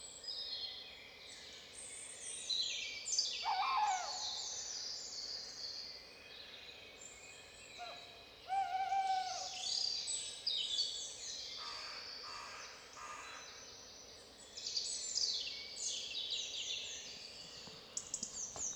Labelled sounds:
Tawny Owl (Strix aluco)
- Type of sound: song
- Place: Ville-d'Avray, Hauts-de-Seine, Île-de-France, France
- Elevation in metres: 150
- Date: 2020-03-18 07:00